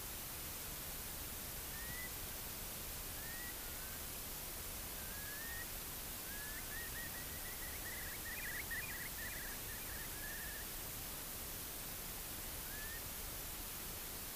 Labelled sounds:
Eurasian Curlew (Numenius arquata)
- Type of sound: flight call, nocturnal flight call, song
- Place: Filey, North Yorkshire, England, United Kingdom
- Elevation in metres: 40
- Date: 2021-08-24 04:10